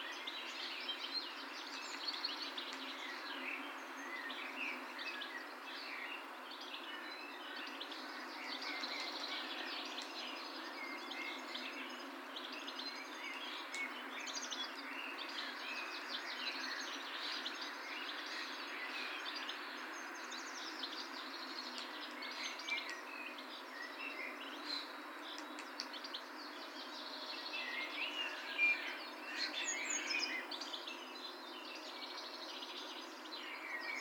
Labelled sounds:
European Goldfinch (Carduelis carduelis)